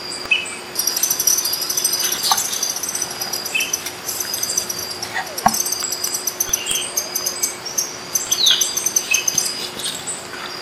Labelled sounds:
Violet-capped Woodnymph (Thalurania glaucopis)
- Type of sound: song
- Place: Antonina, Parana Pousada Vila Flor Sede Orninthos, Brazil
- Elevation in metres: 120
- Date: 2019-04-16 6:27